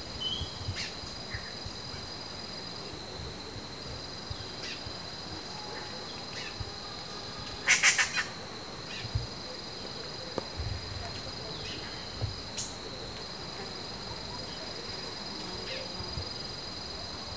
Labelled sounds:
Band-backed Wren (Campylorhynchus zonatus)
- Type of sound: song